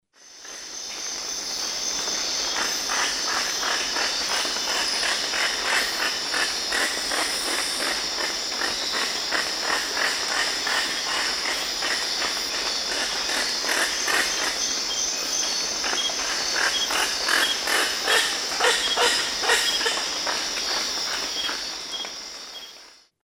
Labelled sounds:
Oilbird (Steatornis caripensis)
- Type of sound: flight calls
- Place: Esmeraldas: Playa de Oro, foothill zone ca. 7 km E of village, Río Santiago, Ecuador
- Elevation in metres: 260
- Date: 1999-10-19
- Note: Moore et al. 2013: Bird Sounds of Ecuador DVD At fruiting tree